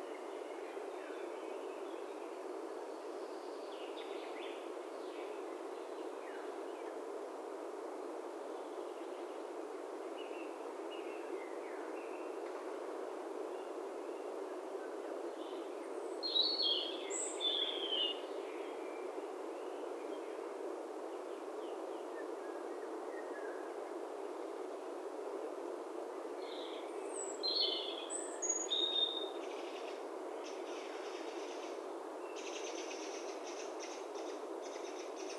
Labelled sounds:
European Robin (Erithacus rubecula)
- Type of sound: song